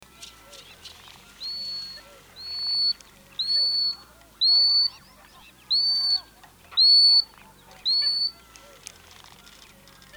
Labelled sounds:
Common Sandpiper (Actitis hypoleucos)
- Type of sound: call
- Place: Dinsho wetlands, Ethiopia
- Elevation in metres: 3000
- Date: 2014-12-31 16:45
- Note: calls from a bird flushing from a small creek in an open, grassy plain and near a small wetland